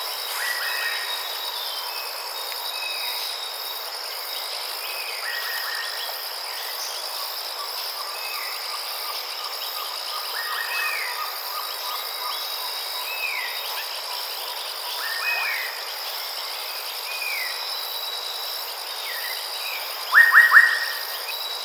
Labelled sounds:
Fülleborn's Boubou (Laniarius fuelleborni)
- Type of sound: call
- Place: Vikongwa camp and general area, Ndundulu, Udzungwa Mts, Tanzania
- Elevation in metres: 1380
- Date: 2018-11-01 07:30